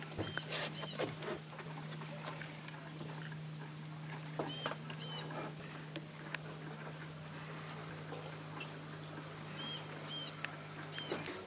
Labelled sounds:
Yellow-headed Caracara (Milvago chimachima)
- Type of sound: flight call
- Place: Santa Rita do Novo Destino, Goiás, Chácara Jayrson, Brazil
- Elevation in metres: 500
- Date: 2023-04-29 17:41